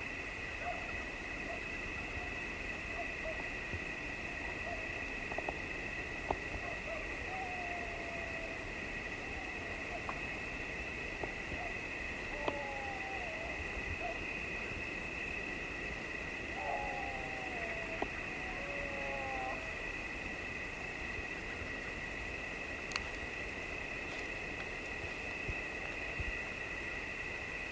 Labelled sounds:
Fea's Petrel (Pterodroma feae)